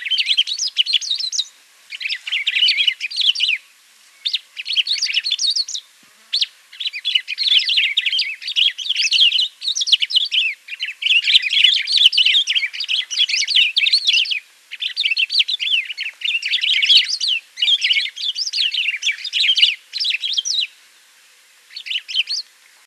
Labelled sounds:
Black-throated Saltator (Saltatricula atricollis)